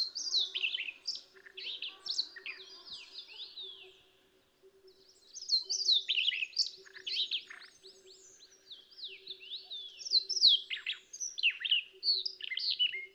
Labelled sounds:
Siberian Rubythroat (Calliope calliope)
- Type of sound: song